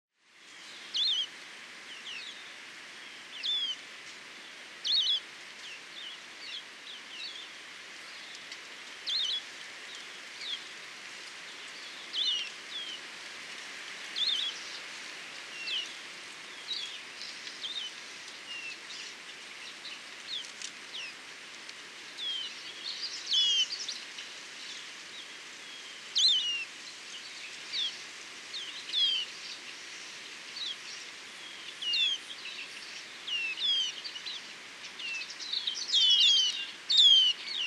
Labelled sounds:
Southern Yellow White-eye (Zosterops anderssoni)
- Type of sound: call
- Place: Popa Falls, Namibia
- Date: 2016-11-17 17:00